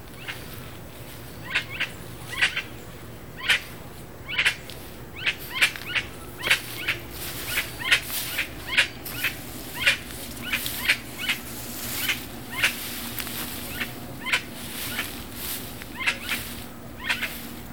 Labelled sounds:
Colombian Chachalaca (Ortalis columbiana)
- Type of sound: begging call